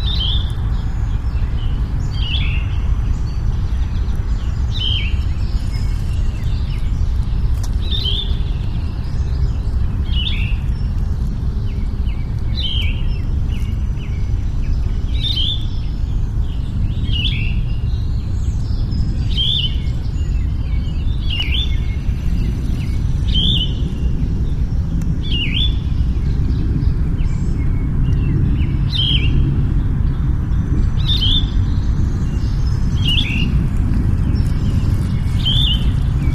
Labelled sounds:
Yellow-throated Vireo (Vireo flavifrons)
- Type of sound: song